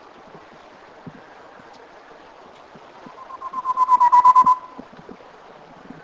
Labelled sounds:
Grey-naped Antpitta (Grallaria griseonucha)
- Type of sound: song
- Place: La Mucuy, Merida, Venezuela
- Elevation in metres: 2500
- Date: 2000-12-11 00:00